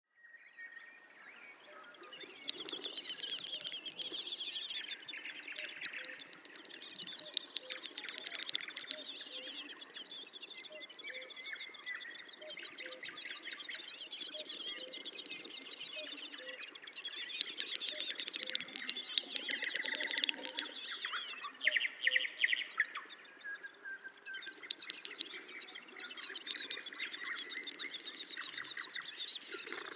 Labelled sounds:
Great Snipe (Gallinago media)
- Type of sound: song
- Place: Dvietes paliene, Ilūkstes novads, Latvia
- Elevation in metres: 90
- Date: 2012-05-25 22:50